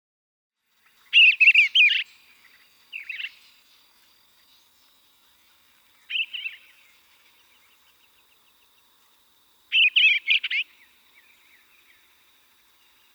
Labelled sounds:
Eastern Bluebird (Sialia sialis)
- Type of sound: call, flight call
- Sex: male
- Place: Tosohatchee Wildlife Management Area, Orange County, Florida, United States
- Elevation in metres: 10
- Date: 2014-02-17 09:17
- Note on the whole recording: male singing, same male flight call at 1:50 and 3:08, mostly called from high powerlines, female in area